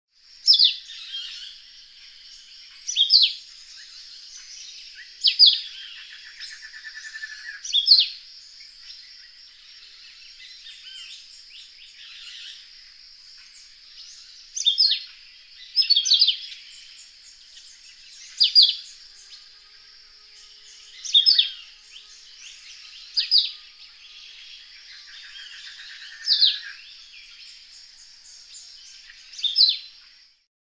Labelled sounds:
Golden-fronted Greenlet (Pachysylvia aurantiifrons)
- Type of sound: song
- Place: Casa Maria, Carabobo, Venezuela
- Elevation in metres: 700
- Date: 2002-08-06 06:00
- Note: ID certainty 100%. (Archiv. tape 159 side B track 7 seq. B)